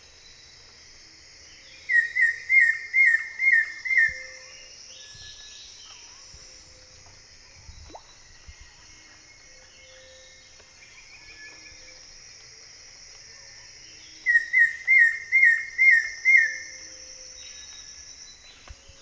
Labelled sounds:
White-shouldered Antbird (Percnostola melanoceps)
- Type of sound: song